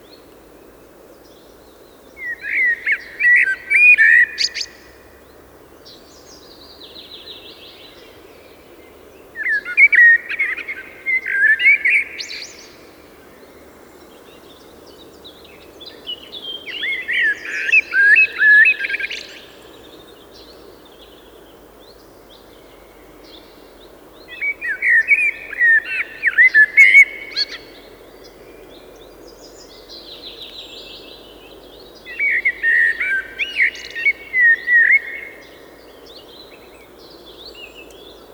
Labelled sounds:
Common Blackbird (Turdus merula)
- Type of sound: song